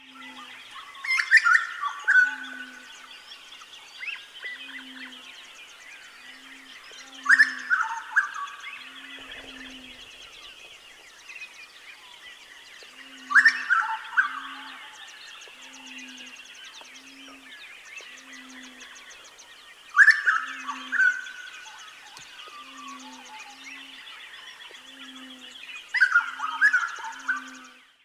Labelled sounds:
Grey Butcherbird (Cracticus torquatus)
- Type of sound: song
- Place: Wyperfeld National Park (near Yaapeet), Victoria, Australia
- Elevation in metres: 80
- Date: 2014-10-11 08:00